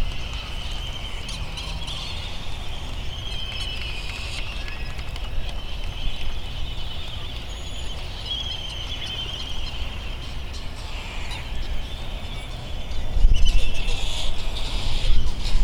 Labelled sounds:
Laysan Albatross (Phoebastria immutabilis)